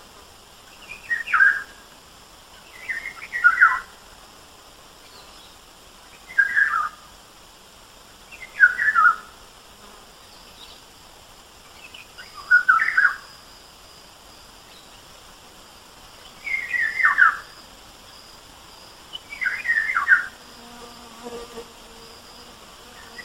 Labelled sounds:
Eurasian Golden Oriole (Oriolus oriolus)
- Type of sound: song